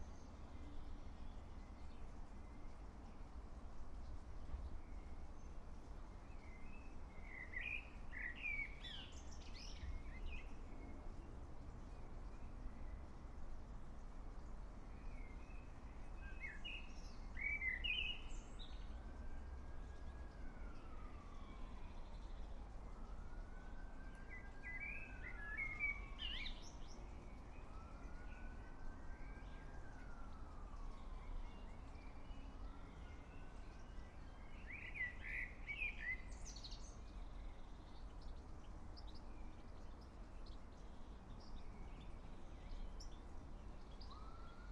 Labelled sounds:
Common Blackbird (Turdus merula)
- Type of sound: song